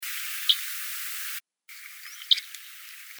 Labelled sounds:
White-tailed Shrike-Tyrant (Agriornis albicauda)
- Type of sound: call
- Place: Parinacota, Parque Nacional Lauca, XV Region, Chile
- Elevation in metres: 4400
- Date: 2009-11-17 16:00
- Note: Calling from a rock, I did not record a longer and more modulated vocalization which may have been the territorial vocalization? The role of this vocalization is unclear